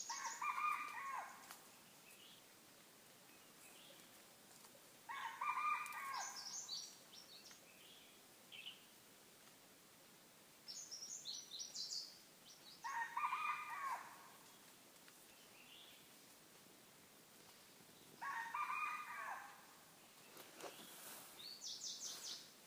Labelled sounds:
Red Junglefowl (Gallus gallus)
- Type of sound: call
- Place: Lawachara National Park, Moulvi Bazar District, Sylhet Division, Bangladesh
- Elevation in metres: 70
- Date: 2013-12-23 06:30